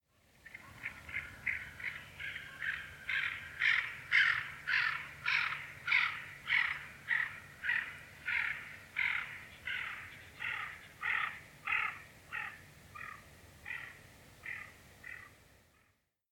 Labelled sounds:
Tufted Duck (Aythya fuligula)
- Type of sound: flight call
- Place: Skärjavan, Rönnholm, Nordmaling Municipality, Västerbottens län, Sweden
- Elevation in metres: 10
- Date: 2020-05-05 05:00